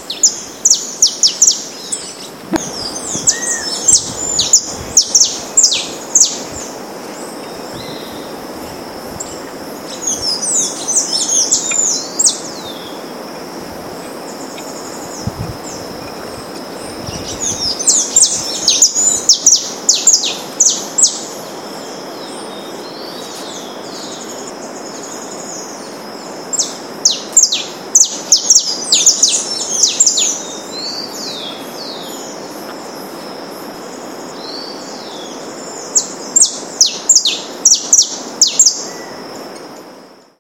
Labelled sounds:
Saffron Finch (Sicalis flaveola)
- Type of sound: song